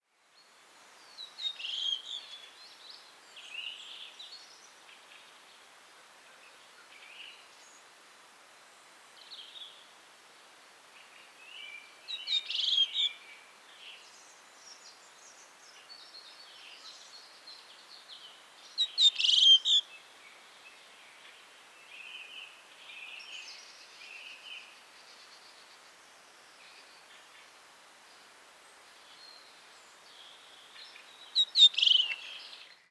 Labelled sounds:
Redwing (Turdus iliacus)
- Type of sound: song
- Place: Aegviidu, Anija Parish, Harju maakond, Estonia
- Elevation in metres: 80
- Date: 2021-04-29 11:30